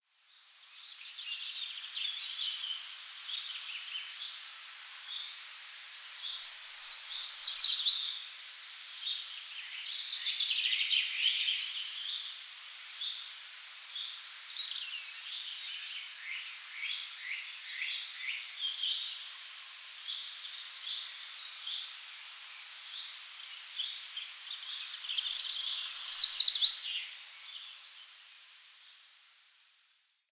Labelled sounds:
Eurasian Treecreeper (Certhia familiaris)
- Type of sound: call, song
- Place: Levanger, Levanger, Nord-Trøndelag, Norway
- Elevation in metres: 20
- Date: 2015-04-19 19:00